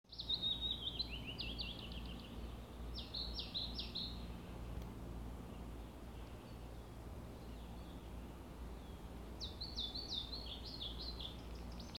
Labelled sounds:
European Pied Flycatcher (Ficedula hypoleuca)
- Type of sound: song
- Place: Umeå, Västerbottens län, Sweden
- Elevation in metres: 10
- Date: 2017-05-30 14:00
- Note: What bird is this?